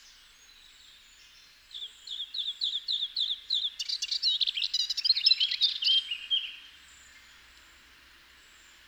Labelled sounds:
Melodious Warbler (Hippolais polyglotta)
- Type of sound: song
- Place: Anglet, Pyrénées-Atlantiques, Nouvelle-Aquitaine, France
- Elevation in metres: 10
- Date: 2017-05-22 08:42